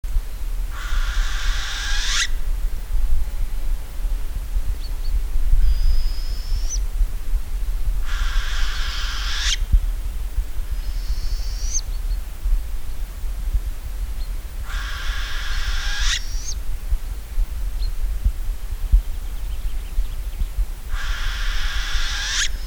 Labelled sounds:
Northern Hawk-Owl (Surnia ulula)
- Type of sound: call
- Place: Mora, Dalarna County, Sweden
- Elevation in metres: 160
- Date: 2017-06-05 18:00